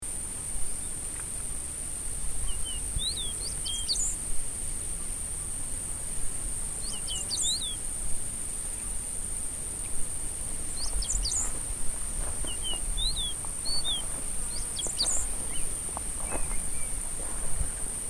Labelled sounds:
Ibera Seedeater (Sporophila digiacomoi)
- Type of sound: song
- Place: Estancia La Clarita, Ruta 40 entre 41 y 42, Galarza, Corrientes, Argentina
- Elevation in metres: 80
- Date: 2011-11-29 12:00